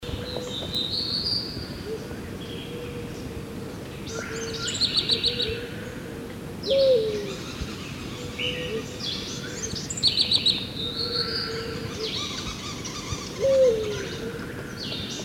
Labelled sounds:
Ochre-bellied Dove (Leptotila ochraceiventris)
- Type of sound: song
- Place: Loja: Tambo Negro 10 km E Macará, Ecuador
- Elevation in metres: 650
- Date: 1991-03-09 7:00